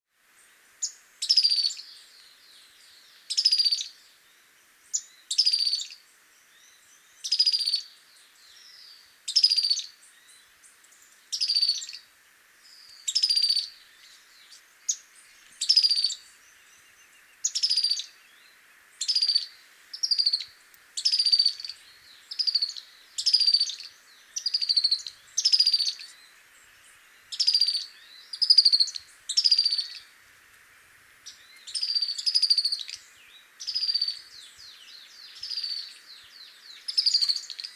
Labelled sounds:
Marcapata Spinetail (Cranioleuca marcapatae)
- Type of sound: song
- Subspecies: weskei
- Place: Apaya-Andamarca road, Junín, Peru
- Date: 2008-08-07 07:45
- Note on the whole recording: ID certainty 100%. (Archiv. tape 538 side A track 134 seq. A)